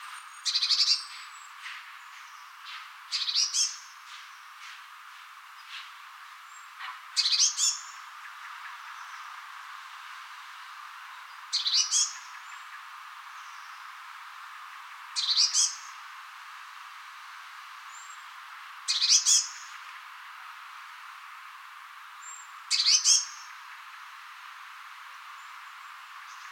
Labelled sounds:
Eurasian Blue Tit (Cyanistes caeruleus)
- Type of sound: call
- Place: Augsburg, Vogelmauer 13, Germany
- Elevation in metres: 480
- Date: 2016-01-25 10:00
- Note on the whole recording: "scolding" -- in neighbours-gardens -- sound was trapped